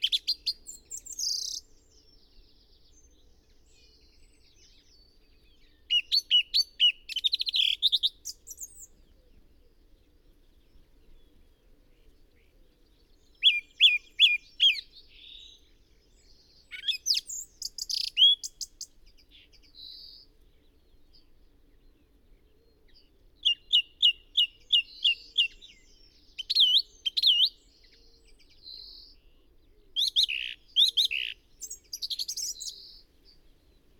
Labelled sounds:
Song Thrush (Turdus philomelos)
- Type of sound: song